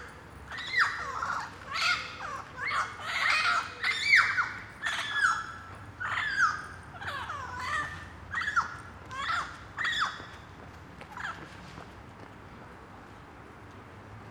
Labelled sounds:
Yellow-headed Amazon (Amazona oratrix)
- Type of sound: call